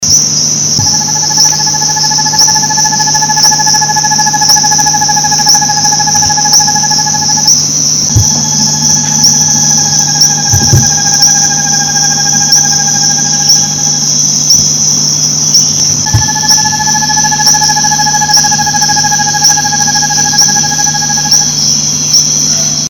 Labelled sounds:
Black-capped Screech Owl (Megascops atricapilla)
- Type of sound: song
- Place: Bairro do Guaraú, Peruíbe, São Paulo State, Brazil
- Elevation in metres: 5
- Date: 2008-11-14